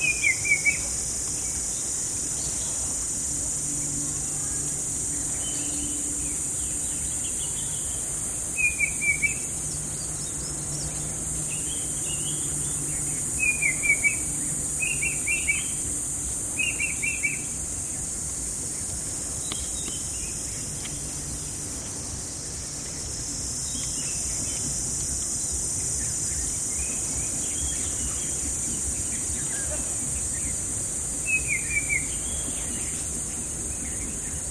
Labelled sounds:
Banded Bay Cuckoo (Cacomantis sonneratii)